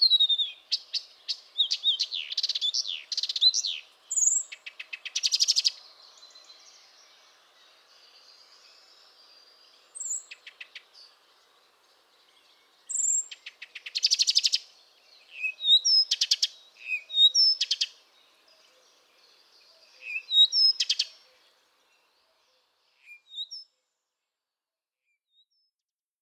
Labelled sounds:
Blyth's Reed Warbler (Acrocephalus dumetorum)
- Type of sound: song